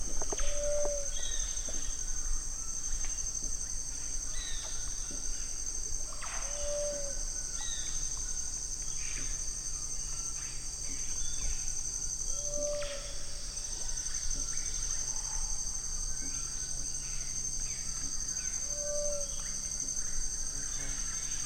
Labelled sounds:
Grey-fronted Dove (Leptotila rufaxilla)
- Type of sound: call, song
- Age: adult
- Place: Sani Lodge, Sucumbíos, Ecuador
- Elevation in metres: 240
- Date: 2022-07-23 10:30